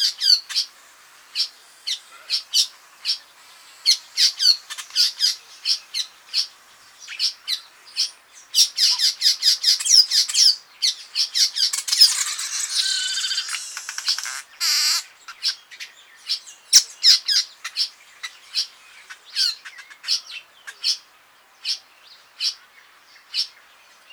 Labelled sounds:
Rüppell's Weaver (Ploceus galbula)